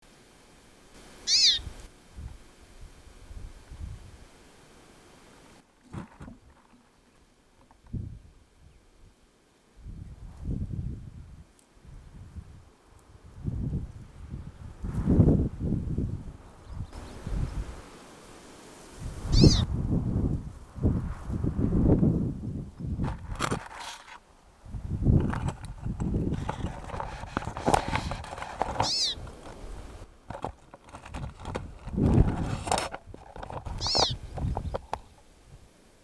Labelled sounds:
Hawaii Amakihi (Chlorodrepanis virens)
- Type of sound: call
- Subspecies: virens
- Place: Skyline Road, Mauna Kea, Hawaii Island, Hawaii [N 19° 52.313ʹ W 155° 22.839ʹ ], United States
- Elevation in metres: 2600
- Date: 2010-06-17 11:00